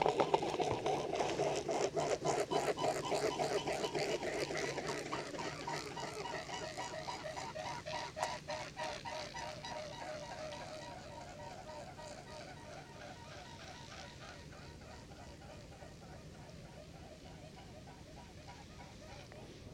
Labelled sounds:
Mute Swan (Cygnus olor)
- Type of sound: wings
- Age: adult
- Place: Réserve naturelle nationale de l'estuaire de la Seine, mare MSH040, France
- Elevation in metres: 0
- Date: 2022-06-28 23:32